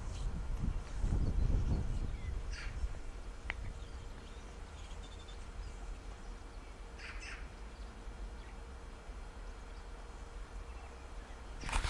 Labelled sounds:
Eurasian Magpie (Pica pica)